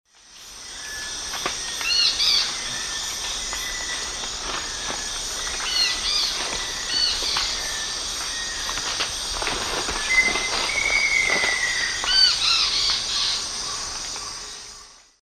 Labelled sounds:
Long-winged Antwren (Myrmotherula longipennis)
- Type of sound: call
- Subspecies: zimmeri
- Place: Orellana: Right (s) bank Río Napo opposite 'La Selva Lodge' and 'Sacha Lodge', Ecuador
- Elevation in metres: 235